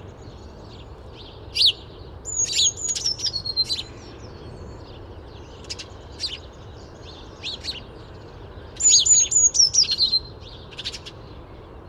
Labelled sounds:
Eurasian Blue Tit (Cyanistes caeruleus)
- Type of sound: song